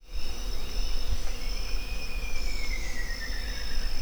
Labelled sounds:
Ivory-billed Woodcreeper (Xiphorhynchus flavigaster)
- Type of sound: call
- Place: Chan Chich lodge, Belize
- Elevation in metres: 140
- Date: 2019-03-06 06:04